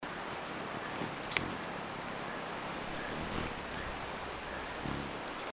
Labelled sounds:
White-necked Jacobin (Florisuga mellivora)
- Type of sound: call
- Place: Altos del Torreón, Altos de Cerro Azul, Panama
- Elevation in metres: 800
- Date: 2011-03-18
- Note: Feeding